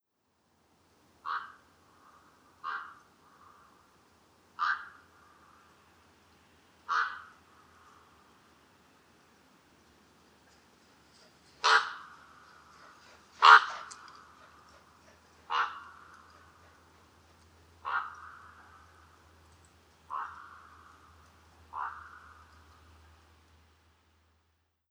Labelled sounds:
Northern Raven (Corvus corax)
- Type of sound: call
- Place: Bullmark, Umeå Municipality, Västerbotten County, Sweden
- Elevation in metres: 70
- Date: 2022-10-19 07:30